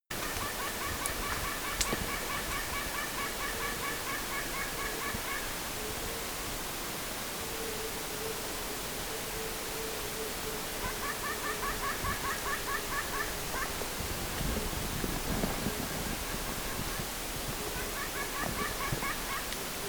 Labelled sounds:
Shelley's Greenbul (Arizelocichla masukuensis)